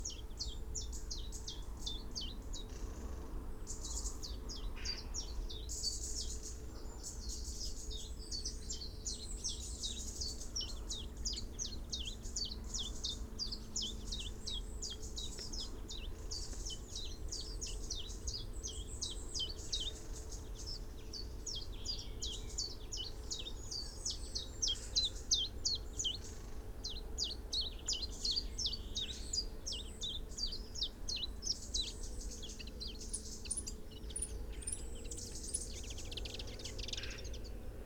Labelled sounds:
Common Chiffchaff (Phylloscopus collybita)
- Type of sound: call, song
- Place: Ryedale District (near Helperthorpe), North Yorkshire, England, United Kingdom
- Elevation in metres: 80
- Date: 2017-09-19 07:57
- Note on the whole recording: Chiffchaff song ... call ... not filtered ... parabolic ... background noise